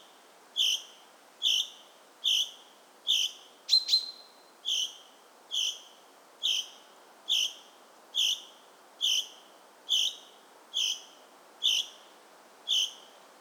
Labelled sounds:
Common Chaffinch (Fringilla coelebs)